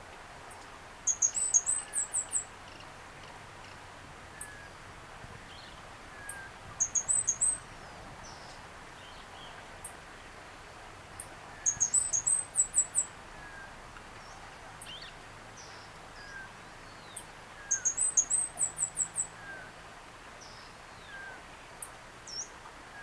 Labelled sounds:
Sao Francisco Sparrow (Arremon franciscanus)
- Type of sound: song